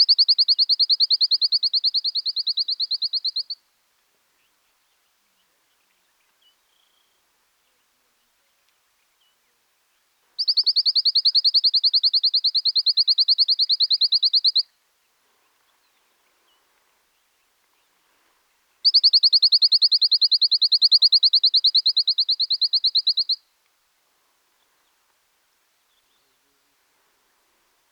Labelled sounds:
Pleske's Ground Jay (Podoces pleskei)
- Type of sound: song